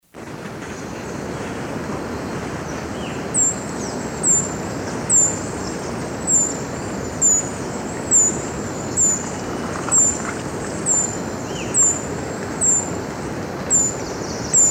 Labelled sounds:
Green-backed Hillstar (Urochroa leucura)
- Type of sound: song
- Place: Napo: km 11.6 Narupa-Loreto road, Ecuador
- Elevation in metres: 1350
- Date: 1995-12-10 5:55